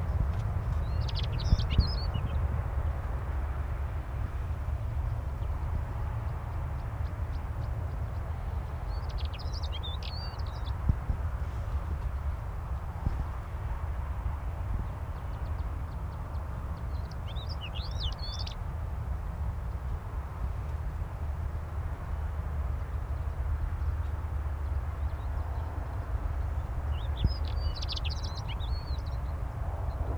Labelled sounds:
African Stonechat (Saxicola torquatus)
- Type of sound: call
- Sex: male
- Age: adult
- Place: Afton, Paul Roux, Free State, South Africa
- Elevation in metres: 1500
- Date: 2023-04-21 08:30